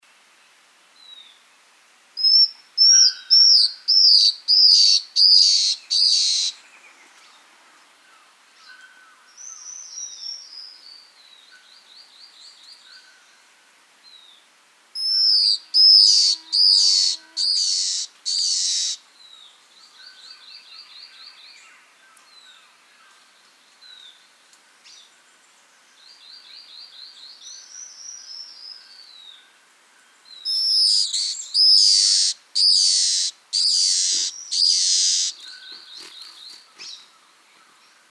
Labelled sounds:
Scaled Antbird (Drymophila squamata)
- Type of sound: song
- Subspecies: stictocorypha
- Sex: male
- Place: Reserva Volta Velha, Itapoá, SC, Brazil
- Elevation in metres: 10
- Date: 2002-08-30 08:30